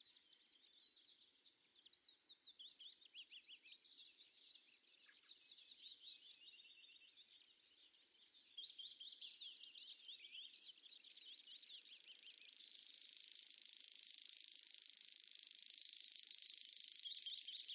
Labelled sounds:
Common Grasshopper Warbler (Locustella naevia)
- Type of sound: song